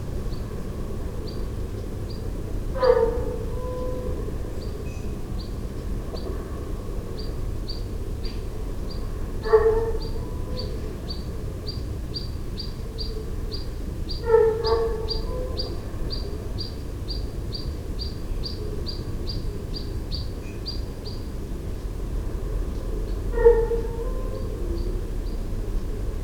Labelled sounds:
European Pied Flycatcher (Ficedula hypoleuca)
- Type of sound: call, nocturnal flight call
- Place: Leno, Provincia di Brescia, Lombardia, Italy
- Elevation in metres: 70
- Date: 2022-08-27 05:00